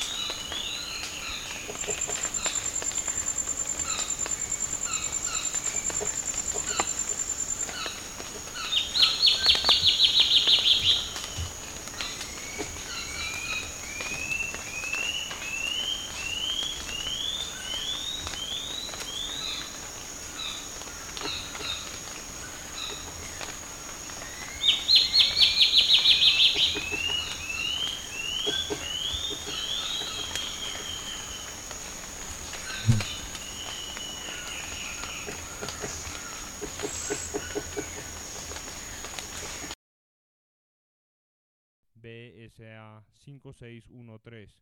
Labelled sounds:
Black-chinned Antbird (Hypocnemoides melanopogon)